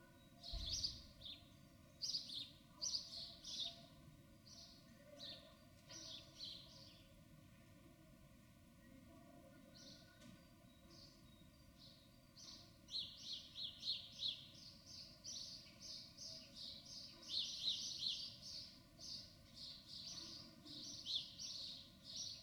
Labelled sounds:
House Sparrow (Passer domesticus)